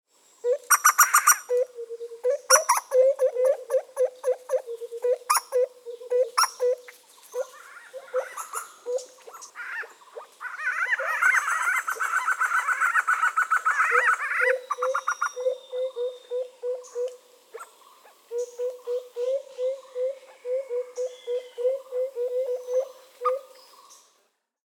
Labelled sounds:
Black Laughingthrush (Melanocichla lugubris)
- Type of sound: call, song
- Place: Fraser's Hill, Pahang, Malaysia
- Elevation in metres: 1200
- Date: 2019-09-12 08:30